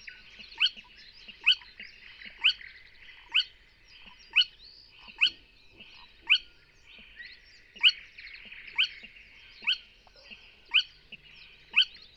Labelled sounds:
Spotted Crake (Porzana porzana)
- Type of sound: song